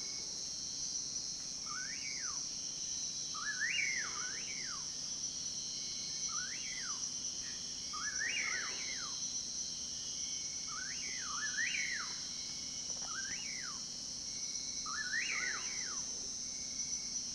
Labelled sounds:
Pauraque (Nyctidromus albicollis)